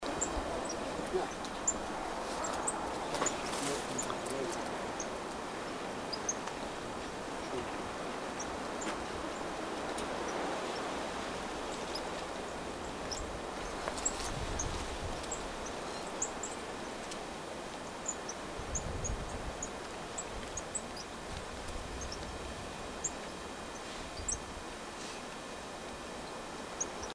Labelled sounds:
Sooty-capped Bush Tanager (Chlorospingus pileatus)
- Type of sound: call
- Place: Cerro de la Muerte, Talamanca Range, Costa Rica
- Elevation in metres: 3200
- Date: 2014-01-19 09:00